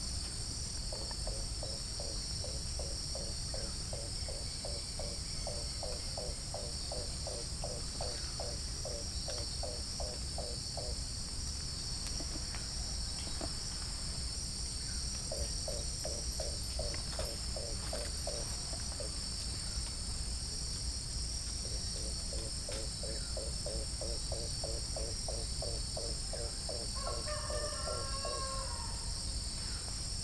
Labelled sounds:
Pauraque (Nyctidromus albicollis)
- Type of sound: call
- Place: Araguaína, Tocantins Chácara do Pedro Araujo, Brazil
- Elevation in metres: 220
- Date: 2023-07-11 5:02